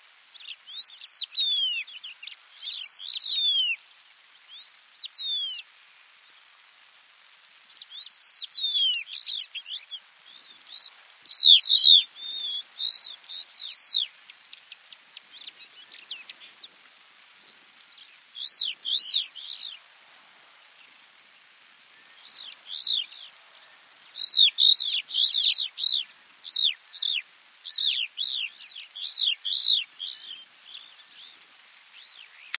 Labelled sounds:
Agulhas Long-billed Lark (Certhilauda brevirostris)